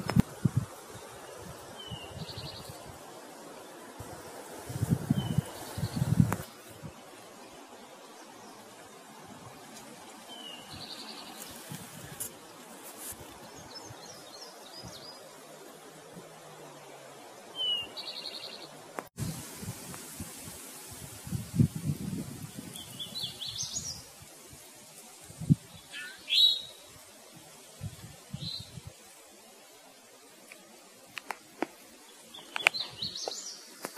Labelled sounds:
Eastern Towhee (Pipilo erythrophthalmus)